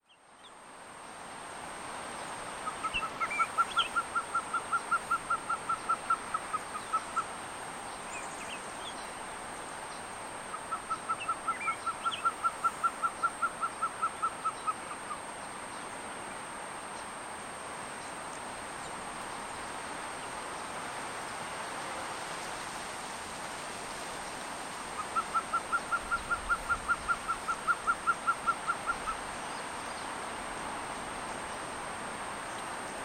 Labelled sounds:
Pacific Pygmy Owl (Glaucidium peruanum)
- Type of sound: call
- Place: Urubamba, Cuzco, Peru
- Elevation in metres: 2900
- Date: 2016-11-28 17:00